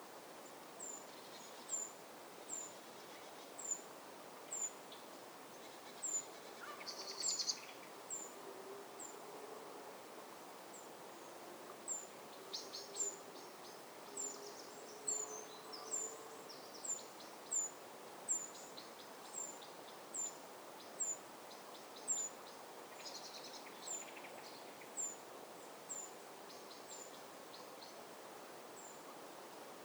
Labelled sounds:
Common Blackbird (Turdus merula)